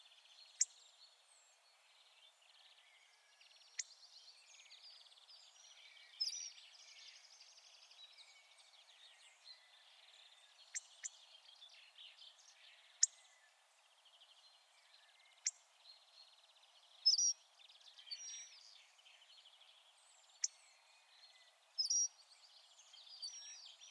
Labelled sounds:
Hawfinch (Coccothraustes coccothraustes)
- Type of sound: call, song
- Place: Askö, Västerås, Sweden
- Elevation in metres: 10
- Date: 2015-04-04 06:04
- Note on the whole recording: Calls and song from a bird invisible in a tree close to an open area. Wind noise has been filtered